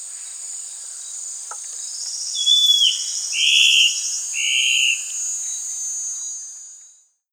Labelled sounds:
Black-spotted Bare-eye (Phlegopsis nigromaculata)
- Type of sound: song
- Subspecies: nigromaculata
- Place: Sani Lodge, Sucumbíos, Ecuador
- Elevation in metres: 240
- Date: 2019-05-10 17:00